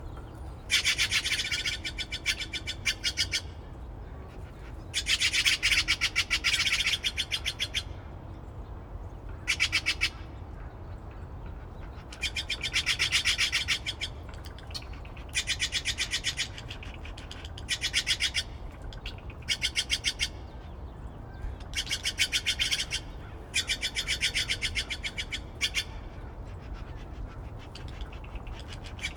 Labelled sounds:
Steller's Jay (Cyanocitta stelleri)
- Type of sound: call, song
- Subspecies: stelleri
- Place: Ballinger Park, Mountlake Terrace, Snohomish County, Washington, United States
- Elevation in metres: 90
- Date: 2019-01-28 10:54
- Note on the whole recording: Group of 11 individuals in a hawthorn. Most were vocalizing using a variety of call repertoire, but occasionally one or 2 would break into complex sotto voce song